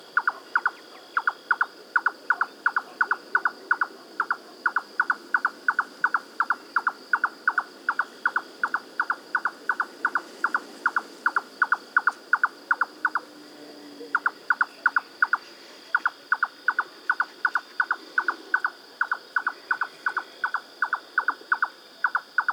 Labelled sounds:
Red-necked Nightjar (Caprimulgus ruficollis)
- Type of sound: song
- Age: adult
- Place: Ervedal, Avis, Portalegre, Portugal
- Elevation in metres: 200
- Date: 2022-05-05 21:00
- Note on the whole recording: Flew around, and sang perched on some nearby olive tree, from the intensive olive tree garden. Editing: High-pass filter, some amplification. Recorder: Olympus LS-12 Microphone: Wildtronics mono amplified Accessories: Wildtronics 22''/55cm Parabola